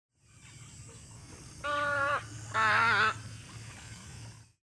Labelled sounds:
Tricolored Heron (Egretta tricolor)
- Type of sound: call
- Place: Orlando Wetlands, Christmas, Orange County, Florida, United States
- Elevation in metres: 0
- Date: 2013-07-07 06:26
- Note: from feeding bird